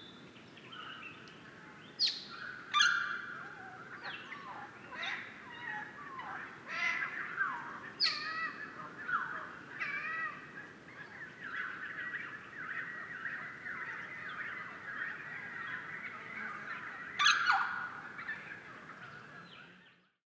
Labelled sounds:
Noisy Friarbird (Philemon corniculatus)